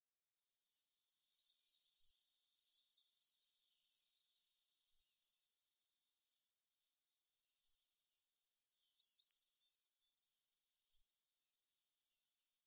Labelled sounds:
Rock Bunting (Emberiza cia)
- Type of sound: call
- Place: Bibiliani, Mtskheta-Mtianeti, Georgia
- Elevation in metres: 1100
- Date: 2016-05-01 07:00